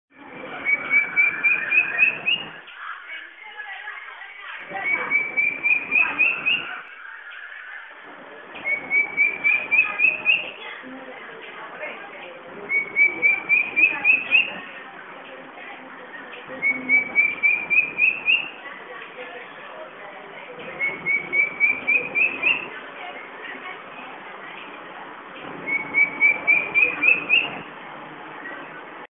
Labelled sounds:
Square-tailed Drongo-Cuckoo (Surniculus lugubris)
- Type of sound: call
- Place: chelamattom, perumbavur, ernakulam, India
- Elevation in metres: 12
- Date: 2010-05-15